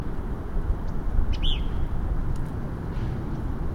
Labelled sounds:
Cassin's Kingbird (Tyrannus vociferans)
- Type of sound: call
- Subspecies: vociferans
- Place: Parque Ecológico de Xochimilco, Mexico
- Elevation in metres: 2200
- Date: 2022-01-20 16:48